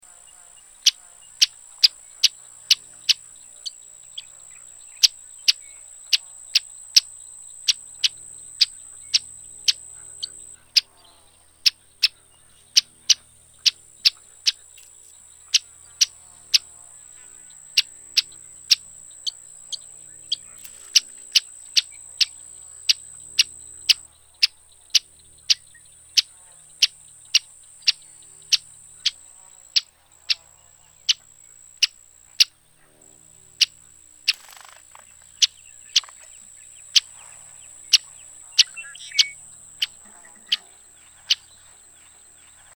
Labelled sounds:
Seaside Sparrow (Ammospiza maritima)
- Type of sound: call
- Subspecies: mirabilis
- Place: Mahogany Hammock, Everglades National Park, Miami-Dade Co., Florida, United States
- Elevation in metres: 1
- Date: 2012-05-18 20:00
- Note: calls from the same bird as XC102890 given in alarm as a snake entered the marsh near the singing bird. Most of the calls in this cut are the 'tuk' calls as described in BNA, but some (i.e., at 4s) are of a type not described in BNA>